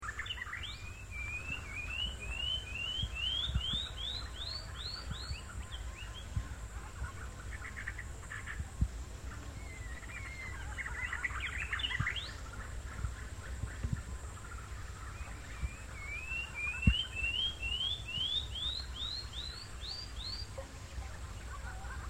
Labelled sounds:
Western Bluebill (Spermophaga haematina)
- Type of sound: song
- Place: Gola Forest, Sierra Leone
- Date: 2006-12-13
- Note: Certainty: 90%. Response to playback